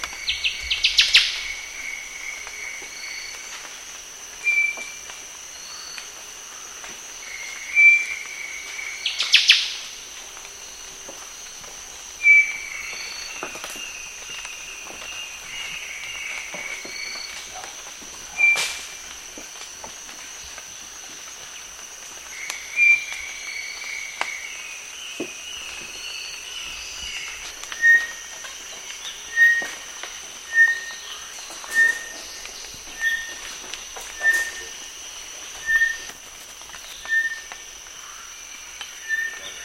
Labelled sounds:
Maroon-breasted Philentoma (Philentoma velata)
- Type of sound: call, song
- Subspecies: caesia
- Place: Taman Negara, Pahang, Malaysia
- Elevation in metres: 100
- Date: 2013-09-10 10:30